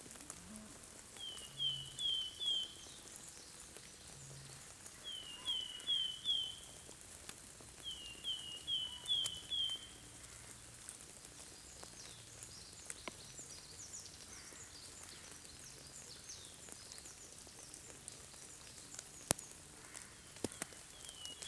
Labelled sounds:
Willow Tit (Poecile montanus)